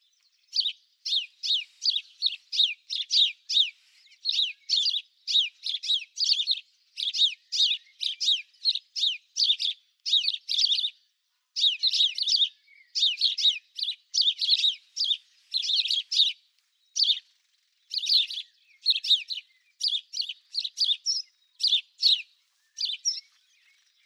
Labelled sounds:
House Sparrow (Passer domesticus)
- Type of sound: call
- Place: Prieuré de Marcevol, Pyrénées-Orientales, Occitanie, France
- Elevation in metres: 550
- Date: 2021-04-02 08:37